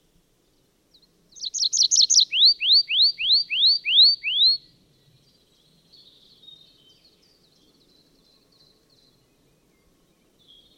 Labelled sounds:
Tree Pipit (Anthus trivialis)
- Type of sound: song